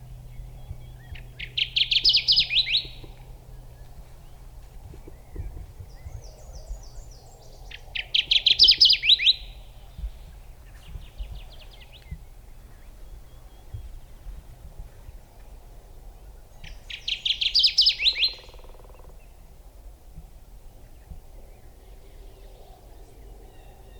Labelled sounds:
Kirtland's Warbler (Setophaga kirtlandii)
- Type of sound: song
- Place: Curtis & Kobbs Rd, Michigan, United States
- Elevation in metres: 240
- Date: 2018-05-12 07:45
- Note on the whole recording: Natural vocalizations in young Jack Pine. Same bird as in XC419387